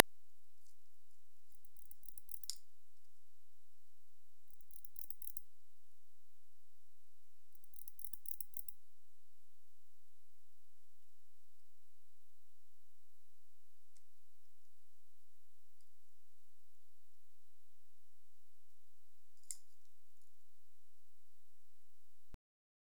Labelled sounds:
Balkan Saw Bush-cricket (Barbitistes yersini)